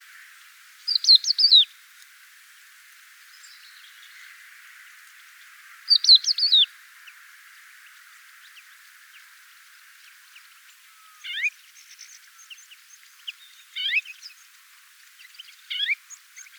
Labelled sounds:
Crested Lark (Galerida cristata)
- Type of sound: flight call
- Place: Castiglione della Pescaia, Provincia di Grosseto, Toscana, Italy
- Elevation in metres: 0
- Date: 2010-11-24 14:30